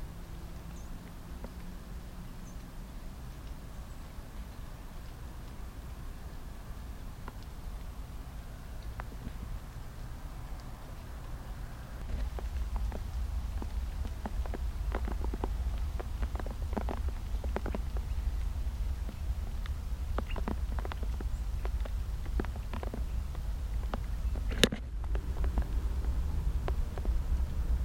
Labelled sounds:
Swainson's Thrush (Catharus ustulatus)